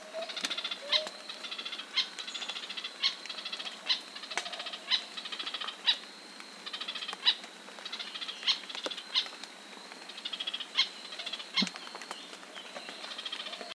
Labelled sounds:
Rufous-capped Spinetail (Synallaxis ruficapilla)
- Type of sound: song